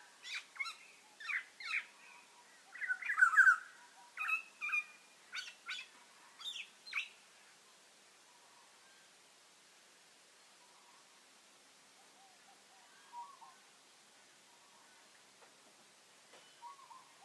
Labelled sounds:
Olive-backed Oriole (Oriolus sagittatus)